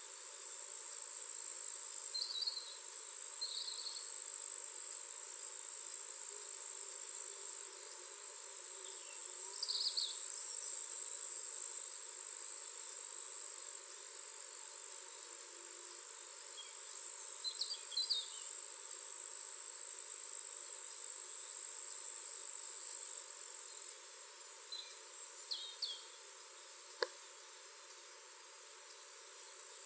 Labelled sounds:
European Robin (Erithacus rubecula)
- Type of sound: song